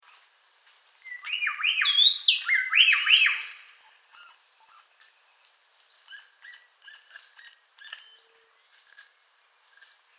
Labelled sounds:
Moustached Wren (Pheugopedius genibarbis)
- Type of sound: song
- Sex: male
- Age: adult
- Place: RN Chuchini, Beni Department, Bolivia
- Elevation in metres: 150
- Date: 2021-11-10 10:25